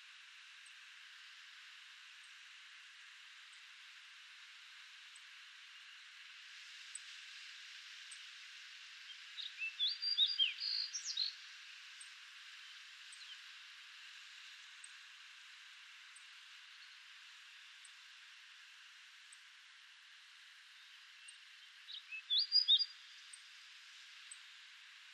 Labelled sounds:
Slate-colored Fox Sparrow (Passerella schistacea)